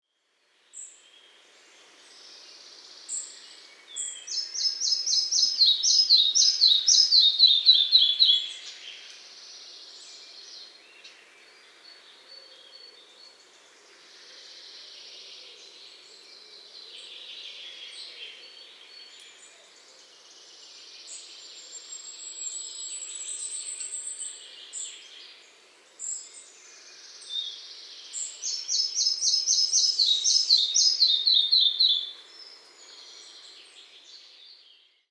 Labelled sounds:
Red-breasted Flycatcher (Ficedula parva)
- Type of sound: song
- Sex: male
- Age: adult
- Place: Borgholm Municipality, Kalmar County, Sweden
- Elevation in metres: 0
- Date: 2022-05-23 17:15